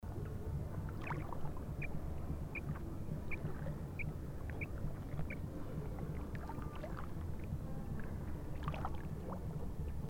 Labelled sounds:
Silvery Grebe (Podiceps occipitalis)
- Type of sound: call
- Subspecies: juninensis
- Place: Laguna de Huancar, Abra Pampa, Jujuy, Argentina
- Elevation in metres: 3500
- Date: 2012-02-12 15:00